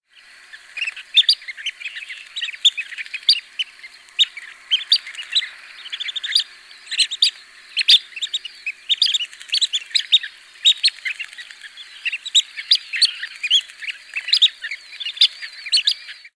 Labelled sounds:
Long-billed Dowitcher (Limnodromus scolopaceus)
- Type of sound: call
- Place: Anahuac NWR, TX, United States
- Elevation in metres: 0
- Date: 1999-04-08 07:00
- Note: ID certainty 100%. (Archiv. tape 74 side A track 26 seq. A)